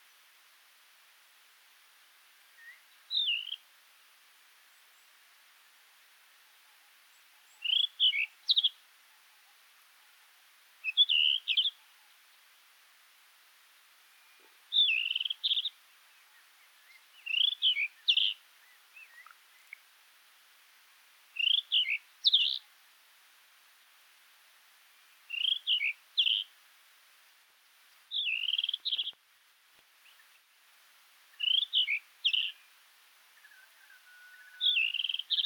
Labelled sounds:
Rufous-tailed Scrub Robin (Cercotrichas galactotes)
- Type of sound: song